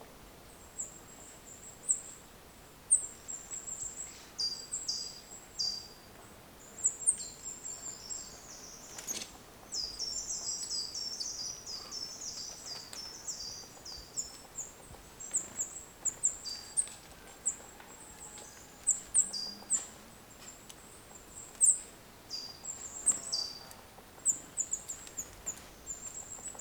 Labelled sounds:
Coal Tit (Periparus ater)
- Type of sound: call